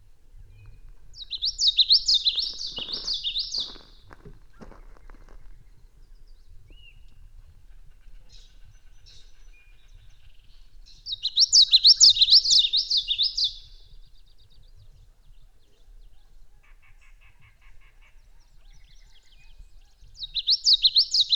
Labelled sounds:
Common Yellowthroat (Geothlypis trichas)
- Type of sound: song